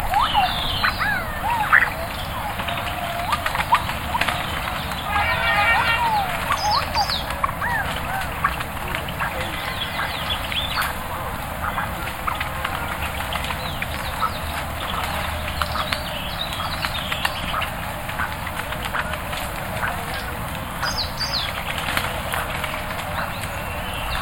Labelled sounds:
Yellow-footed Green Pigeon (Treron phoenicopterus)
- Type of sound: call, song
- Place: Harike, Punjab, India
- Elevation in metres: 200
- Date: 2016-01-10 08:30